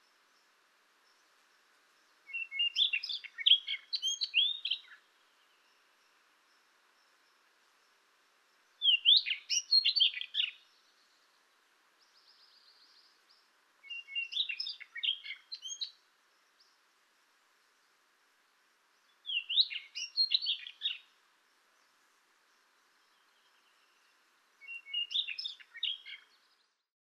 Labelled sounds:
Siberian Rubythroat (Calliope calliope)
- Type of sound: song